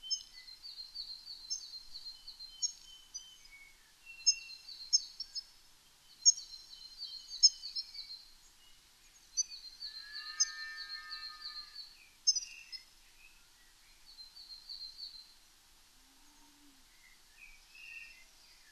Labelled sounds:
Eversmann's Redstart (Phoenicurus erythronotus)
- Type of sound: call